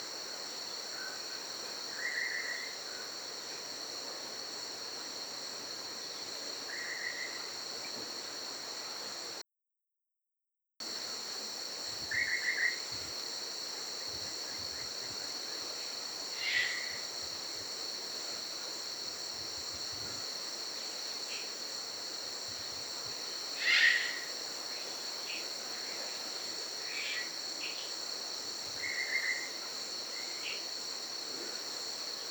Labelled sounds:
White-crowned Cuckoo (Cacomantis leucolophus)
- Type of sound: song
- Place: Lumi, Aitape-Lumi District, Sandaun Province, Papua New Guinea
- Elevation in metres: 500
- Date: 2023-07-05 06:44